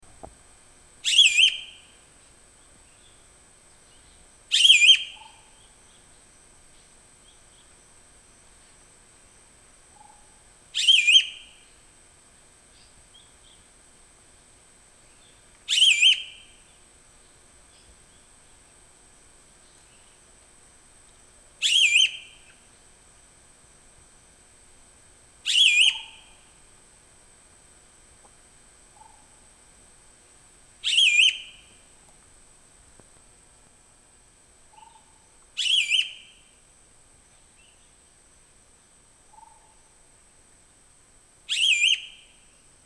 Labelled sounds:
Large Cuckooshrike (Coracina macei)
- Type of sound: call
- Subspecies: siamensis
- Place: Sangkrous Preychheu Community Forest, Cambodia
- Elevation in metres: 60
- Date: 2010-11-13 09:55
- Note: This is the first part of a longer recording